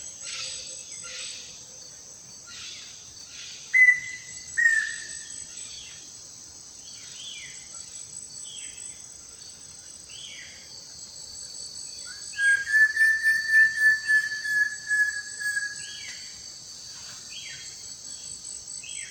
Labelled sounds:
Streak-chested Antpitta (Hylopezus perspicillatus)
- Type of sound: song